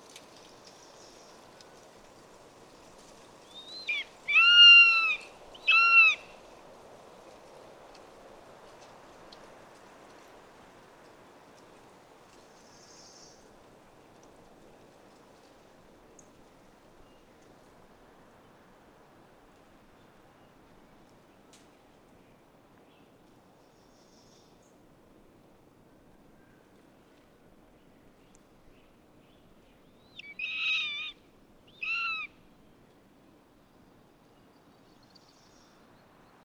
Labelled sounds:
Zone-tailed Hawk (Buteo albonotatus)
- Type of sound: call